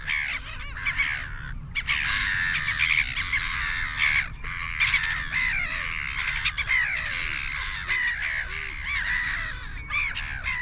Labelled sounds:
Black-headed Gull (Chroicocephalus ridibundus)
- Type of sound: call, flight call
- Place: Suffolk Coastal District (near Gedgrave), Suffolk, England, United Kingdom
- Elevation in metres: 0
- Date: 2002-03-25 05:02